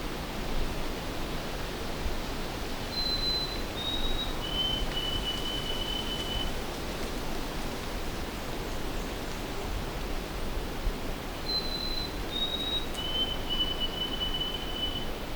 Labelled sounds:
White-throated Sparrow (Zonotrichia albicollis)
- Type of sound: song